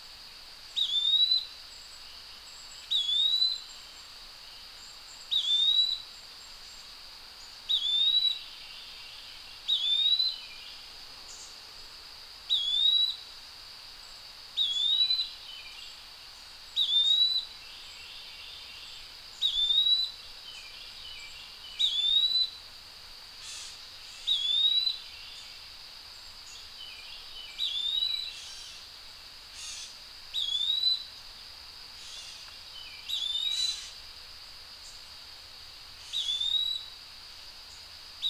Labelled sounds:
Eastern Wood Pewee (Contopus virens)
- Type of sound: song